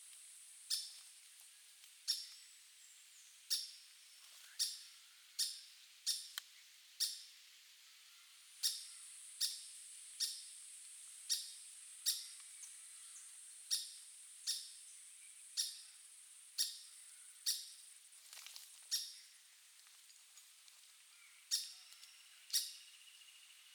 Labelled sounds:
Streaked Flycatcher (Myiodynastes maculatus)
- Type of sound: call
- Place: Colosó, Sucre, Colombia
- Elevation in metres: 130
- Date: 2017-02-18 17:00
- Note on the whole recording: Recording high-pass filtered. Forest/farmland ecotone at Arroyo de Colosó